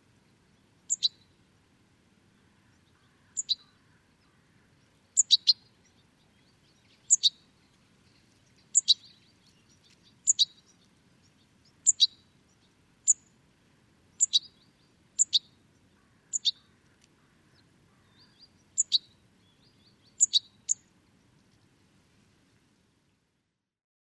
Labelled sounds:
European Goldfinch (Carduelis carduelis)
- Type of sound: call